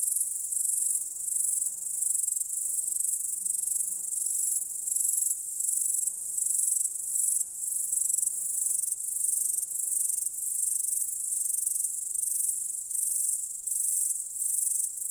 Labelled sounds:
Calabrian Green Bush-cricket (Tettigonia silana)
- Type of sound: calling song